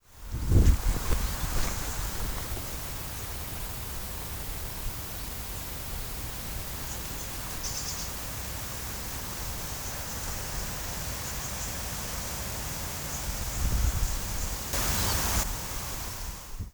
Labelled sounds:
Brambling (Fringilla montifringilla)
- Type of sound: flight call
- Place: Nansen Hill (Ventnor Downs), Isle of Wight, England, United Kingdom
- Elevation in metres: 170
- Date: 2021-10-22 08:56
- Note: 00:14